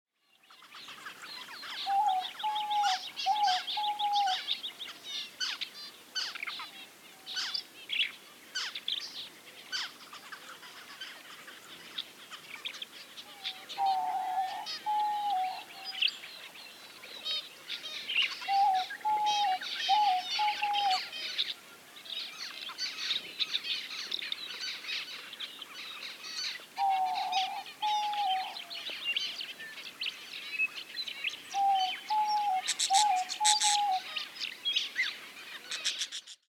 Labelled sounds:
Diamond Dove (Geopelia cuneata)
- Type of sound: song
- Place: Sturt NP, Olive Downs area, New South Wales, Australia
- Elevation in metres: 190
- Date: 2020-08-25 07:00